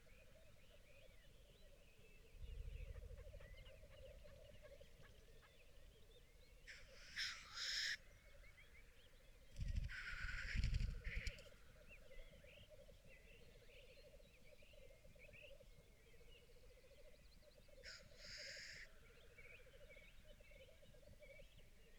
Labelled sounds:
Black Grouse (Lyrurus tetrix)